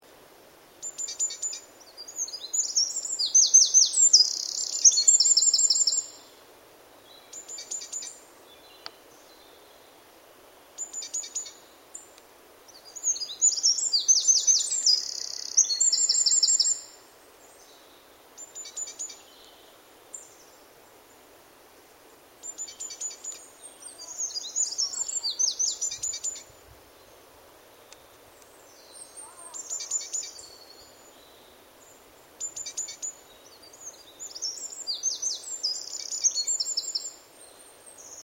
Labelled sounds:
Great Tit (Parus major)
- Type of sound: call
- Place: La Teste-de-Buch, Gironde, Aquitaine, France
- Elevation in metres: 30